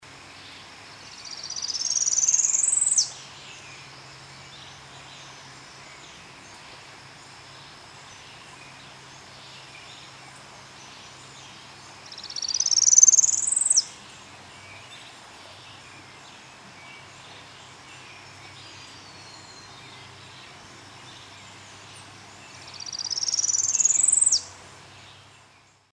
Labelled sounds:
Tropical Parula (Setophaga pitiayumi)
- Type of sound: song
- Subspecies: pitiayumi
- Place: Sao Francisco de Paula, Brazil
- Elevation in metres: 960
- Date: 2002-11-27 08:33
- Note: Road to JosŽ Velho. Submontane forest